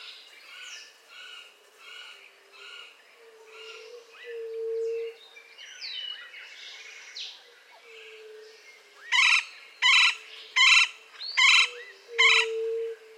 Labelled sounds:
Gila Woodpecker (Melanerpes uropygialis)
- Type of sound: call